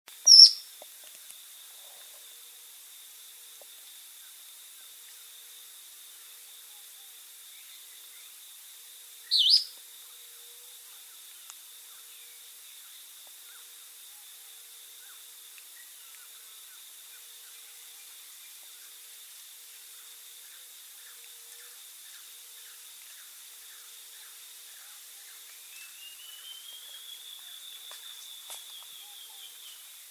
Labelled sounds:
Greenish Elaenia (Myiopagis viridicata)
- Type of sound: song
- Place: Quebrada Upaquihua, San Martin dept., Peru
- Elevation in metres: 320
- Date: 2005-07-27 10:30
- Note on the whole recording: Natural songs from a bird perched 3-7m up in second growth. After this recording, the bird responded well to playback, agitatedly flitting its wings laterally and cocking its tail upwards